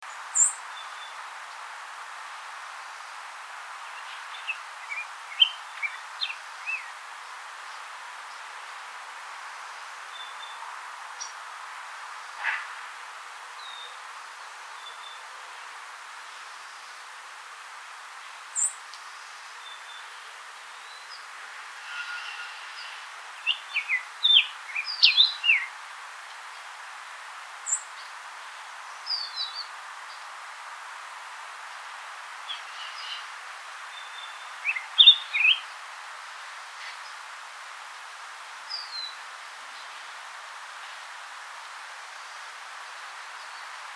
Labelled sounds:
Black-headed Grosbeak (Pheucticus melanocephalus)
- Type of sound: song
- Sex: male
- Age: adult
- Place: 2310 North Wygant Street, North Portland, Multnomah County, Oregon, United States
- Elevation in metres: 60
- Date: 2019-05-02 15:46